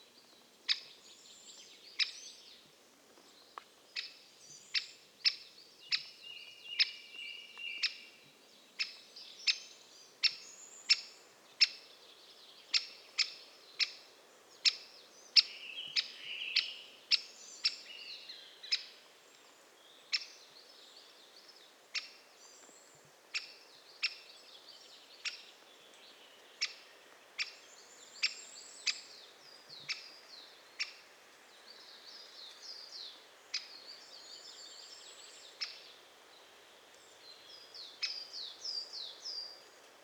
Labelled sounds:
Great Spotted Woodpecker (Dendrocopos major)
- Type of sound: call
- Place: Grande-Rivière Château, Jura, Bourgogne-Franche-Comté, France
- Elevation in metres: 900
- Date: 2021-04-18 09:30